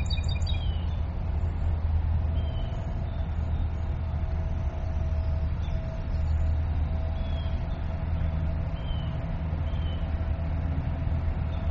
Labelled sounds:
Song Sparrow (Melospiza melodia)
- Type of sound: song